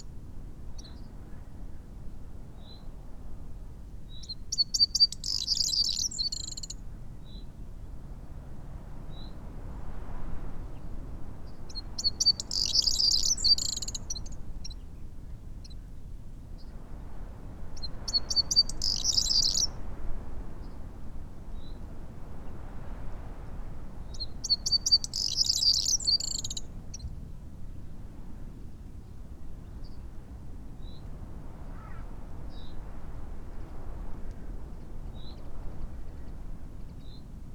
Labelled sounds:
Corn Bunting (Emberiza calandra)